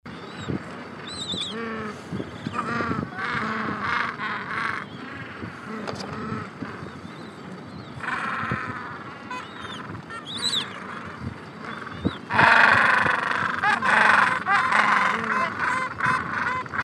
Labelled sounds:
Gentoo Penguin (Pygoscelis papua)
- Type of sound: call
- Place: The Neck, Saunders Island, Falklands, United Kingdom
- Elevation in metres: 10
- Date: 2011-12-11 19:00